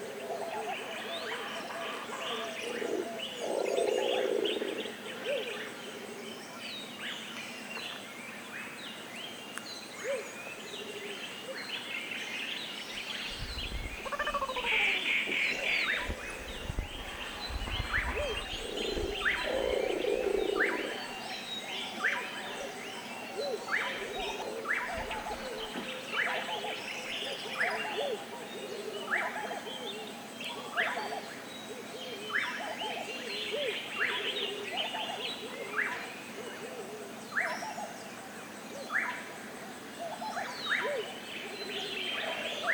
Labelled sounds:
White-backed Night Heron (Gorsachius leuconotus)
- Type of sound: song